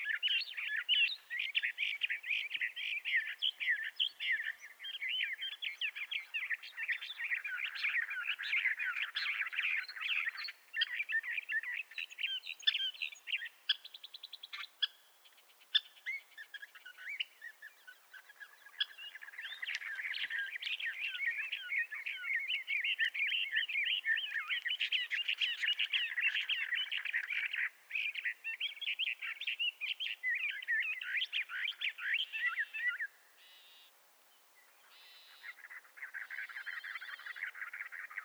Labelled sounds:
Bendire's Thrasher (Toxostoma bendirei)
- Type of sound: song